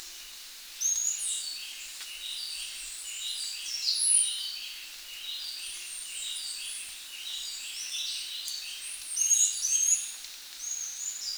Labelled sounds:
White-tailed Tyrannulet (Mecocerculus poecilocercus)
- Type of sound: song
- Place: Napo: 'Cabañas San Isidro', 1-2 km SW Cosanga, Ecuador
- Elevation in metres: 2100
- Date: 2024-03-09 07:22